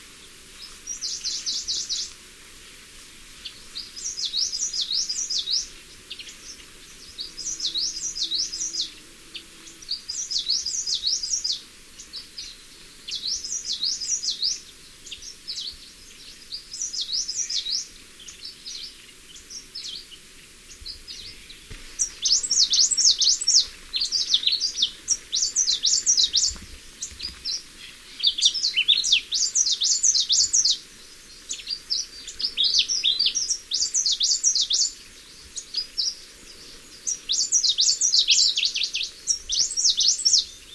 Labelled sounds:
Claudia's Leaf Warbler (Phylloscopus claudiae)
- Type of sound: song
- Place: Foping Nature Reserve, Qinling Mountains, Shaanxi, China
- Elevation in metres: 1600
- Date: 2015-05-27 08:00